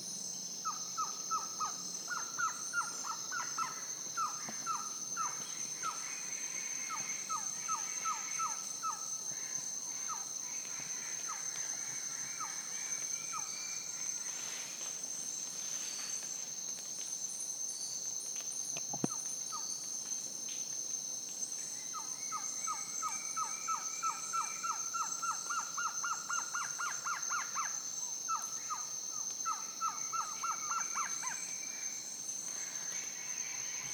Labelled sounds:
Green-backed Trogon (Trogon viridis)